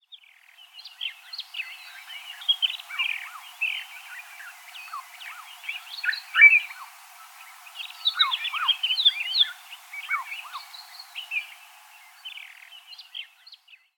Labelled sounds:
Freckled Nightjar (Caprimulgus tristigma)
- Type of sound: call
- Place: JB Marks Local Municipality (near Riastuine AH), Southern DC, North West, South Africa
- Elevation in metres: 1400
- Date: 2021-03-26 05:30
- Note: Number of calls from side of steep, rock covered hill